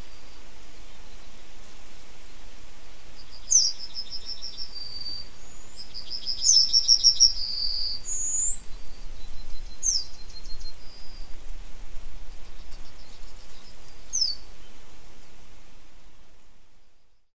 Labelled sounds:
Yellowhammer (Emberiza citrinella)
- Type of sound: song